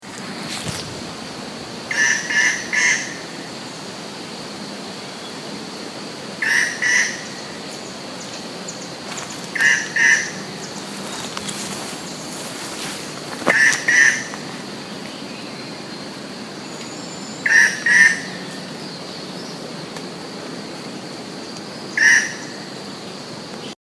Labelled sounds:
Bornean Treepie (Dendrocitta cinerascens)
- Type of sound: call
- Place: Silau Silau trail, Mount Kinabalu, Sabah, Borneo, Malaysia
- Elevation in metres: 1600
- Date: 2015-07-11 14:54